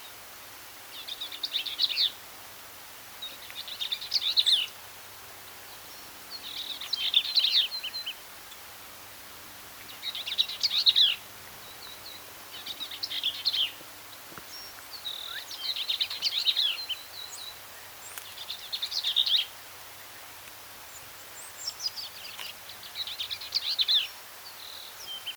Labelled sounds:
Bell's Vireo (Vireo bellii)
- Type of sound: song